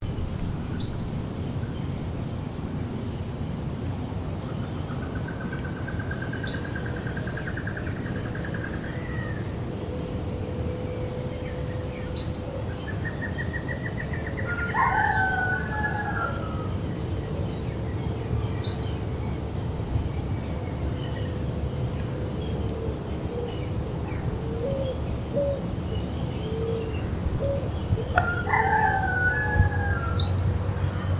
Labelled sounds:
Yellow-olive Flatbill (Tolmomyias sulphurescens)
- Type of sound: song
- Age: adult
- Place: Setor Samambaia, mata seca, perto da UFG-Agronomia, Goiânia-Goiás, Brazil
- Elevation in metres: 750
- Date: 2021-03-04 6:59